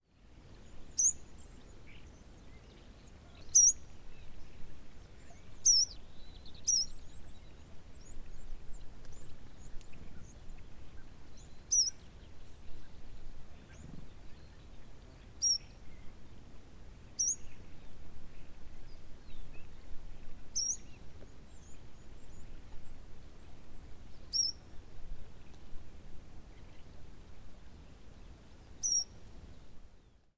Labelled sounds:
Yellow-browed Warbler (Phylloscopus inornatus)
- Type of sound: call
- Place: Inishturk, County Mayo, Ireland
- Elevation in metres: 20
- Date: 2019-10-02 12:00